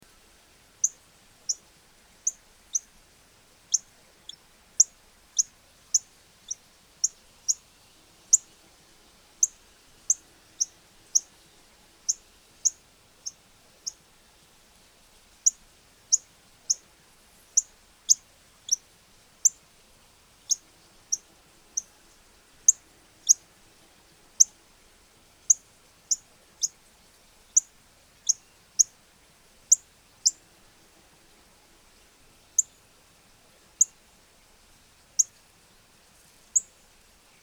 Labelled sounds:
Rufous-tailed Tyrant (Knipolegus poecilurus)
- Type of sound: call
- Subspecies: peruanus
- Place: ACP Abra Patricia-Alto Nieva, San Martín, Peru
- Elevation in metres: 2300
- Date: 2012-10-26 11:45
- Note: natural vocalizations; calls from a juvenile bird (which looked mostly like an adult except for bolder wingbard and brown irides) that was hanging out with two adults. The birds were moving through short, stunted woodland with sandy soil not far off the road